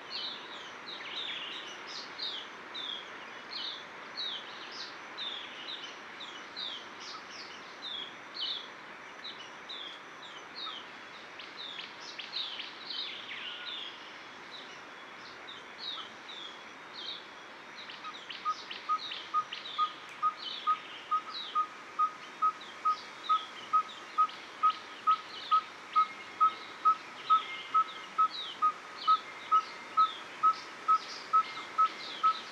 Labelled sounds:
Red-fronted Tinkerbird (Pogoniulus pusillus)
- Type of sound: song